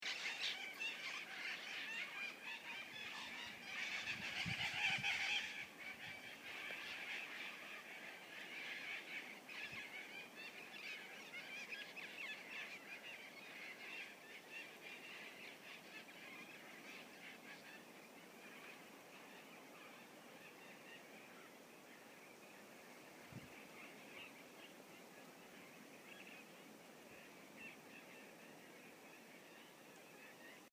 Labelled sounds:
Cuban Amazon (Amazona leucocephala)
- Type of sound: alarm call, call
- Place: Delphi, Rolling Harbour, South Abaco, Bahamas
- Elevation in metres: 20
- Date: 2013-03-14 18:06
- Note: Unmodified recording of a large flock of Abaco Parrots in coppice, put up by a turkey vulture circling slowly towards them